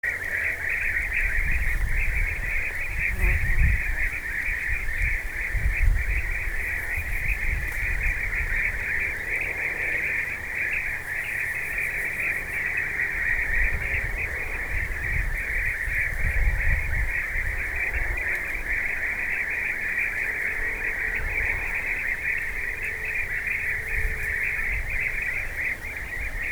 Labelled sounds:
European Bee-eater (Merops apiaster)
- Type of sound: flight call
- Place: Novokhopyorsky District, Voronezhskaya oblast, Russian Federation
- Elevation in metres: 80
- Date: 2014-08-25 20:00